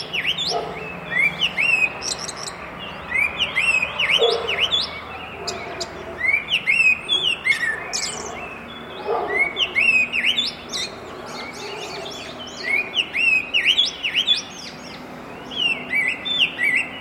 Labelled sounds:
Great Thrush (Turdus fuscater)
- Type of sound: song
- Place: Santo Domingo, Mérida, Venezuela
- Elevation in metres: 2300
- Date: 2000-01-27 00:00